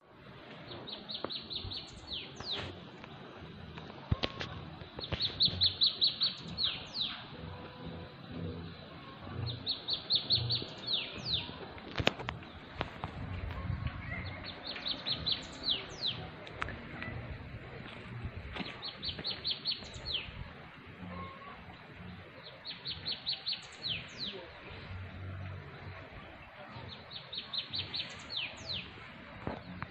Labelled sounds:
Striped Pipit (Anthus lineiventris)
- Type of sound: song
- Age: adult
- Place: Ngangao Forest, Wundanyi, Taita-Taveta County, Kenya
- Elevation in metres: 1400
- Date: 2022-07-02 8:21
- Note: Bird vocalising naturally on top on a tree